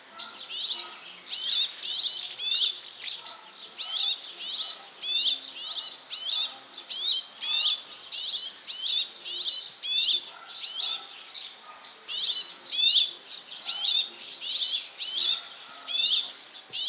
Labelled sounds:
Rock Sparrow (Petronia petronia)
- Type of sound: call, song
- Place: Hoya de Huesca/Plana de Uesca (near Agüero), Huesca, Aragón, Spain
- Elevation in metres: 650
- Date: 2020-06-10 11:30
- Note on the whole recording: High-pass 1800hz Normalized -6db